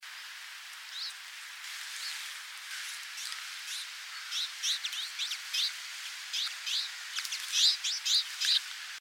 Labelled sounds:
Twite (Linaria flavirostris)
- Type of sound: call
- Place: Dziwnów, Powiat kamieński, Zachodniopomorskie, Poland
- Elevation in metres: 0
- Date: 2020-10-25 10:30